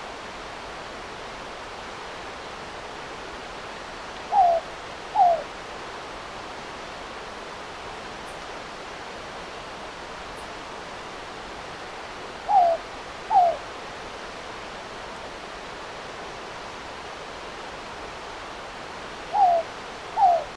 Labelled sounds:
Papuan Boobook (Ninox theomacha)
- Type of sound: song